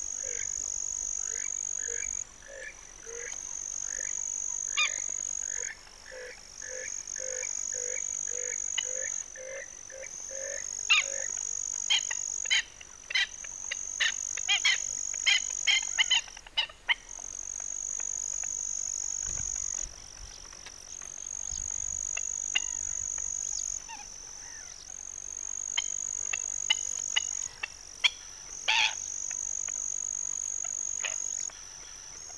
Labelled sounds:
Black-winged Stilt (Himantopus himantopus)